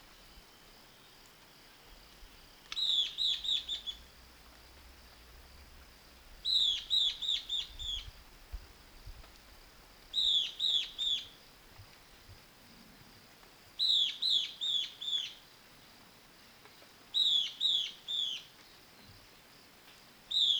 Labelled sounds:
Euler's Flycatcher (Lathrotriccus euleri)
- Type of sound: song
- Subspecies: euleri
- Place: Joinville, Santa Catarina, Brazil
- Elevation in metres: 40
- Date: 2018-10-12 10:00